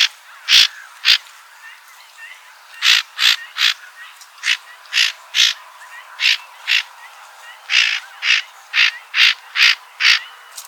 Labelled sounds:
Eurasian Reed Warbler (Acrocephalus scirpaceus)
- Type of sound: call